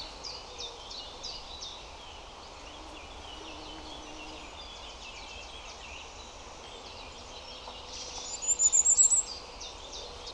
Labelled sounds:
Common Firecrest (Regulus ignicapilla)
- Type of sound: song